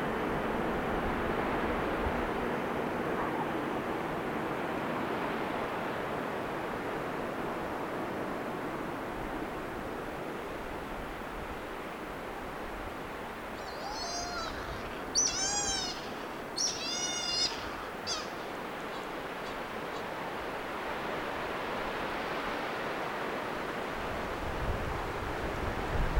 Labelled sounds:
Pink-footed Shearwater (Ardenna creatopus)
- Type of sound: call